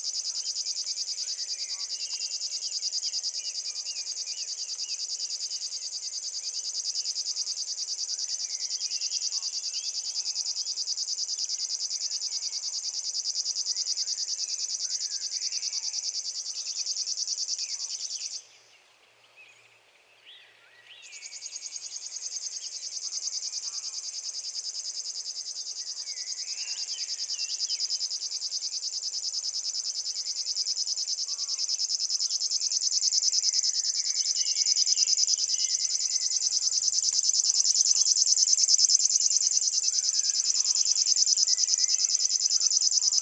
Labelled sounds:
River Warbler (Locustella fluviatilis)